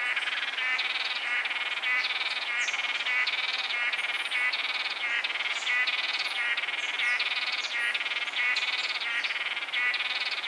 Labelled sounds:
Blue-backed Manakin (Chiroxiphia pareola)
- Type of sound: song